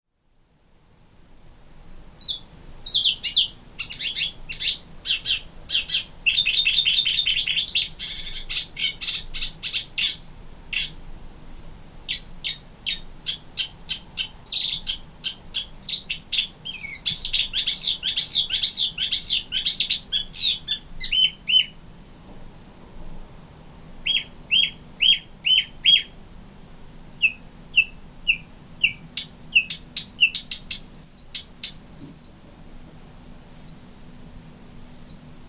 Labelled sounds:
Marsh Warbler (Acrocephalus palustris)
- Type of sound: song
- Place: Eksjö, Jönköping County, Sweden
- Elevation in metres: 10
- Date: 2013-06-17 23:30